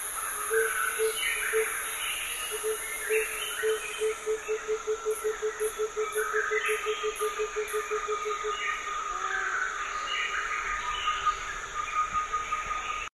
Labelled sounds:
Tambourine Dove (Turtur tympanistria)
- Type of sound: song